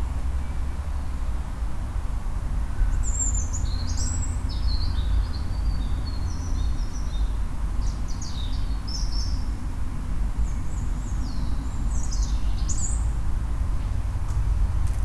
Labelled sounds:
European Robin (Erithacus rubecula)
- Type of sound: song